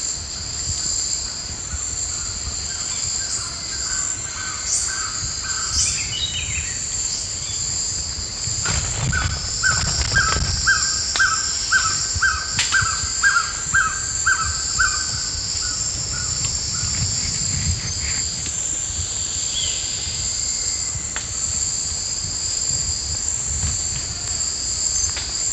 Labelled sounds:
Amazonian Trogon (Trogon ramonianus)